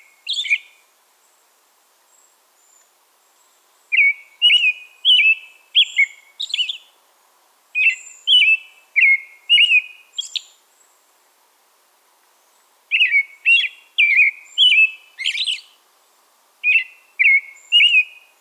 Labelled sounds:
American Robin (Turdus migratorius)